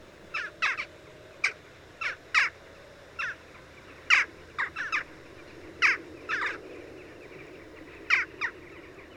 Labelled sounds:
Western Jackdaw (Coloeus monedula)
- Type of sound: call
- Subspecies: soemmerringii
- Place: Kommunizm/Aitbuzum, Kazakhstan
- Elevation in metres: 265
- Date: 2011-04-05 20:22